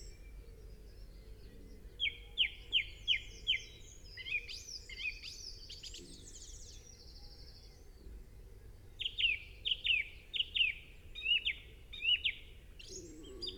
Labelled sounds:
Song Thrush (Turdus philomelos)
- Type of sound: song